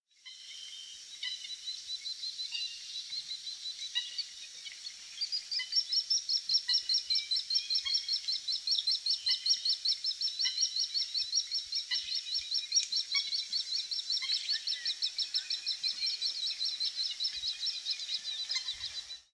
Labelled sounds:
Least Grebe (Tachybaptus dominicus)
- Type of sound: call
- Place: Villa Rica Coffee plantations, Pasco, Peru
- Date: 2008-08-02 12:30
- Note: ID certainty 100%. (Archiv. tape 536 side A track 30 seq. B)